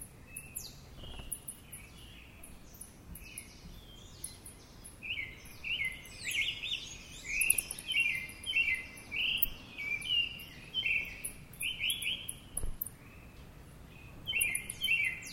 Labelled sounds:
Black-billed Thrush (Turdus ignobilis)
- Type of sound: dawn song